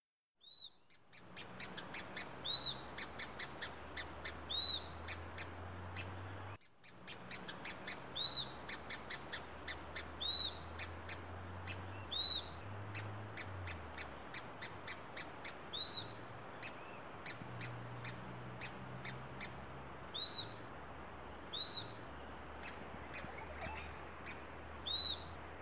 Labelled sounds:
Yellow-bellied Tyrannulet (Ornithion semiflavum)
- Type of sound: call, song
- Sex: male
- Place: San Ramón, Provincia de Alajuela, Costa Rica
- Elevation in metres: 320
- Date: 2017-07-16 10:30